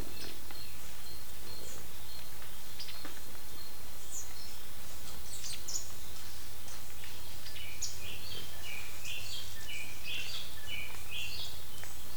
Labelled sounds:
Grey-breasted Wood Wren (Henicorhina leucophrys)
- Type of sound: song